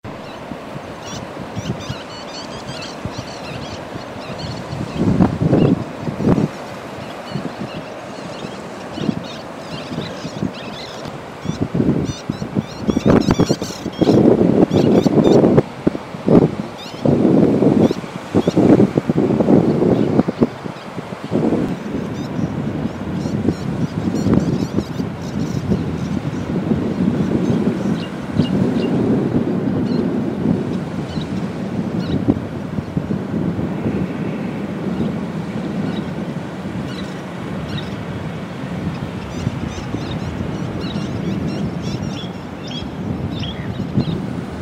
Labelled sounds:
Fairy Tern (Sternula nereis)
- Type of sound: call
- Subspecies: exsul
- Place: Noumea, New Caledonia, France
- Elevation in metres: 0
- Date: 2015-08-02 12:30